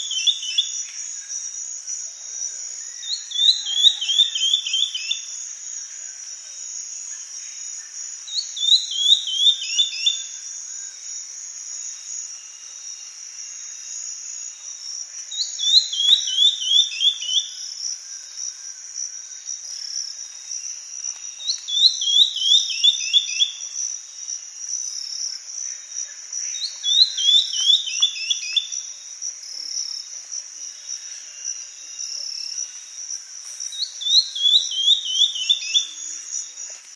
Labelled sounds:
Dusky Leaftosser (Sclerurus obscurior)
- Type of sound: song